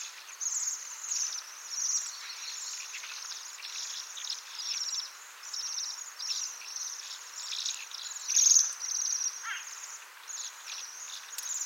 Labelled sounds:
Bohemian Waxwing (Bombycilla garrulus)